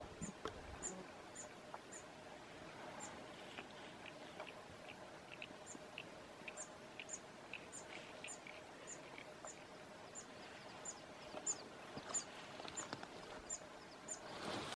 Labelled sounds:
Masked Mountain Tanager (Tephrophilus wetmorei)
- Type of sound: song
- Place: Paramo Bordoncillo Santiago, Putumayo, Colombia
- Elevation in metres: 3500
- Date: 2016-01-20 12:00